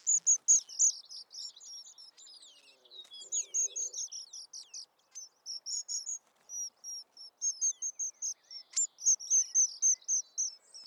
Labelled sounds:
Long-tailed Tit (Aegithalos caudatus)